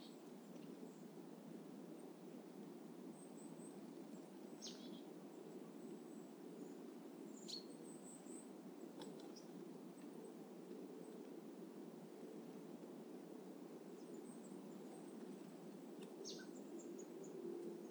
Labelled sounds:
Marsh Tit (Poecile palustris)
- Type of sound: call